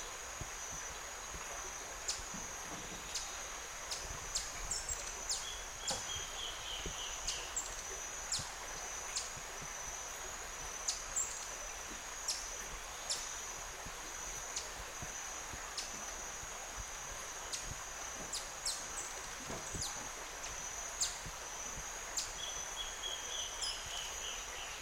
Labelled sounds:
Fiery Topaz (Topaza pyra)
- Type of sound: song